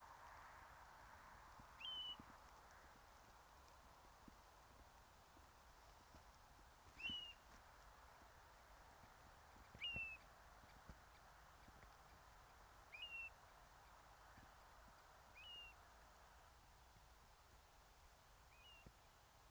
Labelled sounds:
European Golden Plover (Pluvialis apricaria)
- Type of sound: flight call
- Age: juvenile
- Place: Hochfläche östlich Hochdorf an der Enz bei Ludwigsburg, Baden-Württemberg, Germany
- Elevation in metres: 340
- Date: 2019-11-05 14:10
- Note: Resting bird starts migrating again, heading northwest